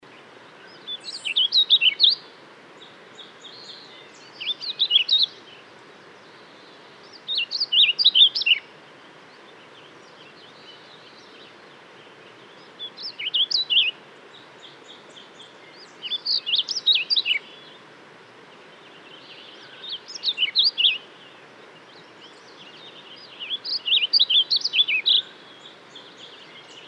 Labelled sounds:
Warbling Vireo (Vireo gilvus)
- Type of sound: song
- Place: Granite Springs Rd, meadow below road, El Dorado County, California, United States
- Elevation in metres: 1700
- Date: 2019-06-24 07:03